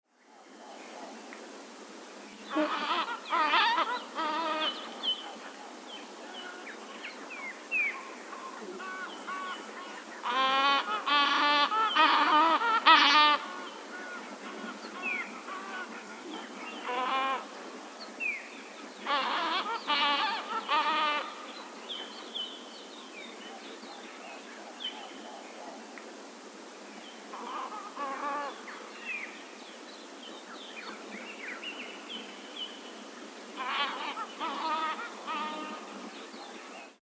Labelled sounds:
Silvery-cheeked Hornbill (Bycanistes brevis)
- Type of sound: call, flight call
- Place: Luwalo-area, Ndundulu forest, Udzungwa Mts., Tanzania
- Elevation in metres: 1900
- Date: 2011-10-29 16:44